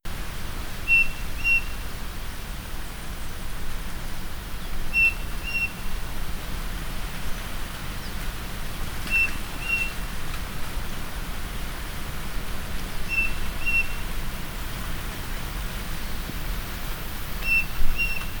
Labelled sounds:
Striped Cuckoo (Tapera naevia)
- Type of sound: song
- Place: Sansón Abajo, Darién, Panama
- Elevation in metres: 40
- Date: 2018-01-31 14:24
- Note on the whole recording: Taken in the rain. I was sitting in my vehicle with the window open as I recorded